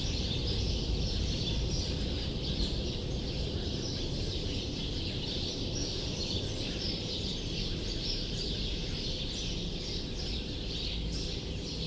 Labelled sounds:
House Sparrow (Passer domesticus)
- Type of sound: song